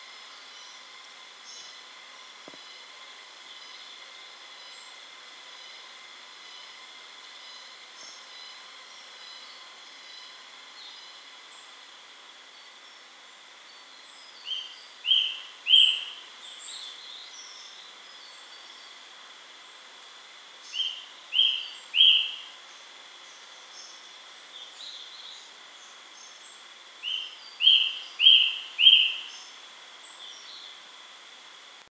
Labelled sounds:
Rusty-breasted Cuckoo (Cacomantis sepulcralis)
- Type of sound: song